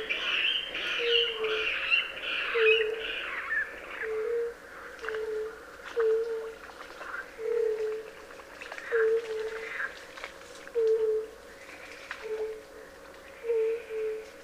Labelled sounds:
Water Rail (Rallus aquaticus)
- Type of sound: call